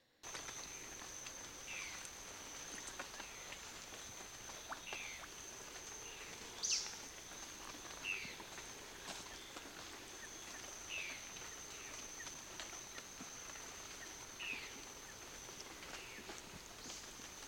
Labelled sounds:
Salvin's Curassow (Mitu salvini)
- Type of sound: call
- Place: Centro de Investigaciones Ecológicas La Macarena. Río Duda, Macarena, Meta, Colombia
- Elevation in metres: 500
- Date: 1993-04-30